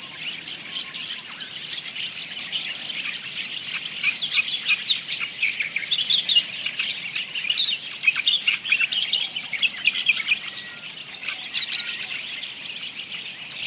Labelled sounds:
Australian Reed Warbler (Acrocephalus australis)
- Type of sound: song